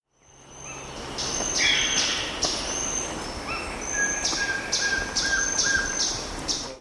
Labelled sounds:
Masked Trogon (Trogon personatus)
- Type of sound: call, song
- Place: La Escalera, Bolívar, Venezuela
- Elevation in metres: 1400
- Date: 2012-11-07 00:00